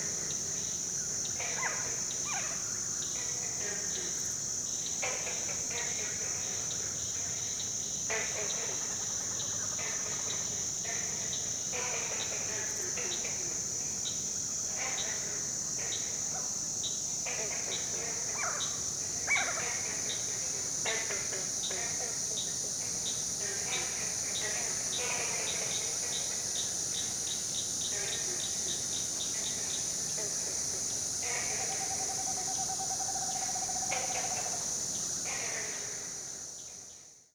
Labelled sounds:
Eastern Screech Owl (Megascops asio)
- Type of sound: call